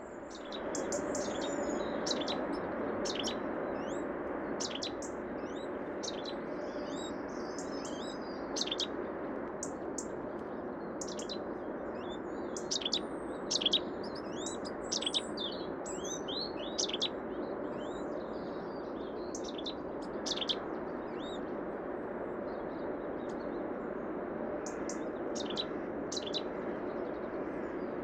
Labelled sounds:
Cetti's Warbler (Cettia cetti)
- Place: West Thurrock Marshes, Thurrock, England, United Kingdom
- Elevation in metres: 0
- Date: 2023-09-22 11:00